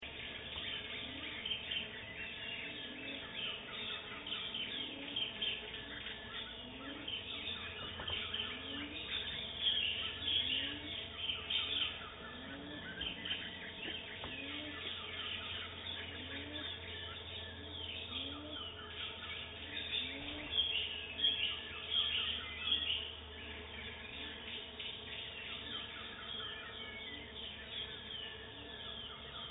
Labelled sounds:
Lemon Dove (Columba larvata)
- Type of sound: call
- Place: Kurisa Moya, Tzaneen, Limpopo, South Africa
- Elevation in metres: 1500
- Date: 2019-01-16 05:30